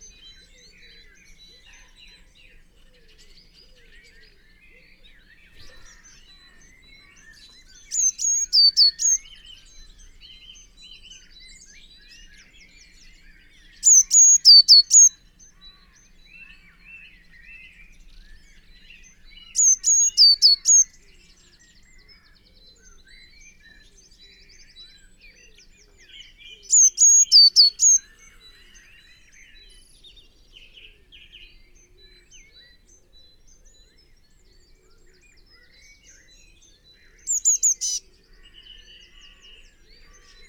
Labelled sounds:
Eurasian Blue Tit (Cyanistes caeruleus)
- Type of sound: song